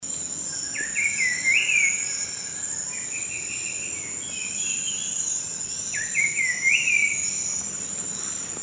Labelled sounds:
Slate-colored Grosbeak (Saltator grossus)
- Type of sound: song
- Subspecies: saturatus
- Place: Esmeraldas: Humedal de Yalare, Ecuador
- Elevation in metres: 20
- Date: 2000-01-06